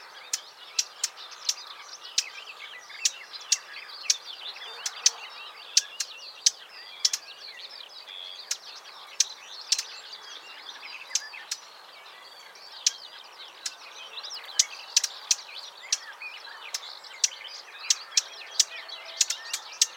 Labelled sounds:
Common Whitethroat (Curruca communis)
- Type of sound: call